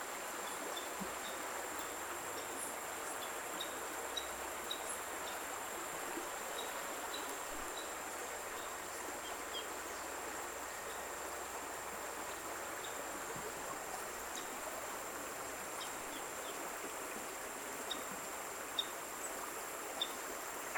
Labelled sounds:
Grey-capped Flycatcher (Myiozetetes granadensis)
- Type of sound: call
- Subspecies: granadensis
- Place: Bosque del Rio Tigre Lodge, Osa Peninsula, Costa Rica
- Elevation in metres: 80
- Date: 2020-03-04 16:30